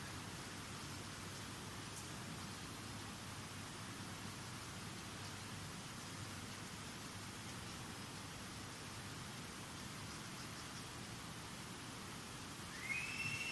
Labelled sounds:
European Honey Buzzard (Pernis apivorus)
- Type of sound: call